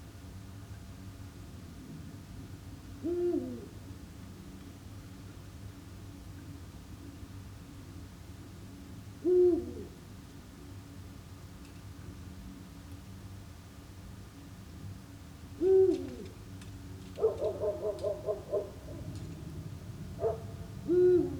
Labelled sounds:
Eurasian Eagle-Owl (Bubo bubo)